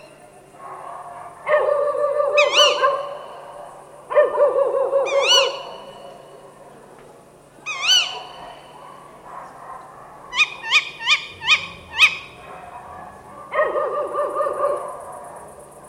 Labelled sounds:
Tawny Owl (Strix aluco)
- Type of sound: call